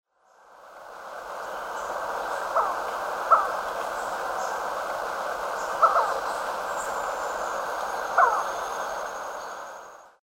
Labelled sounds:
Slaty-tailed Trogon (Trogon massena)
- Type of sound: disturbance notes
- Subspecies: australis
- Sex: female
- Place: Esmeraldas: La Pampa near Cayapas-Mataje Ecological Reserve, Ecuador
- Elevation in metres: 5
- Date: 1999-12-16